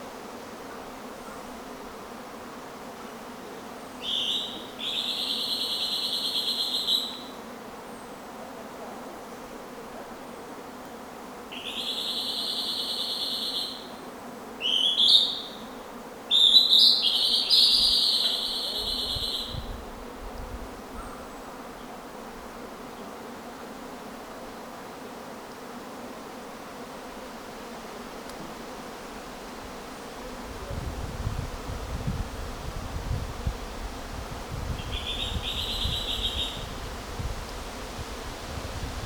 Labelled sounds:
Rufous Hawk-Cuckoo (Hierococcyx hyperythrus)
- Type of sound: song